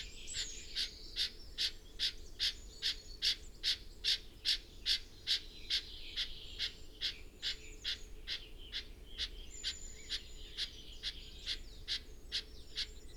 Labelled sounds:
Red-legged Partridge (Alectoris rufa)
- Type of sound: call